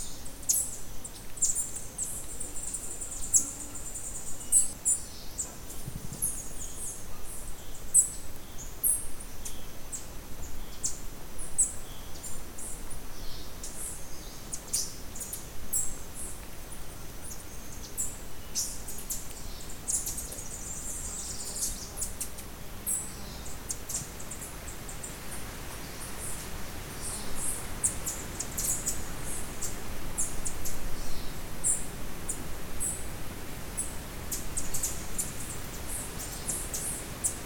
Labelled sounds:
Tawny-crested Tanager (Tachyphonus delatrii)
- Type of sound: call
- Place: El Copal Reserve, Costa Rica
- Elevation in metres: 1000
- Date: 2020-03-12 11:00